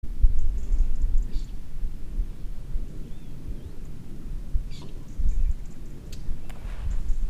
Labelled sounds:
Eurasian Blackcap (Sylvia atricapilla)
- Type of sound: call
- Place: lora del río, sevilla, andalucía, Spain
- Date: 2014-01-15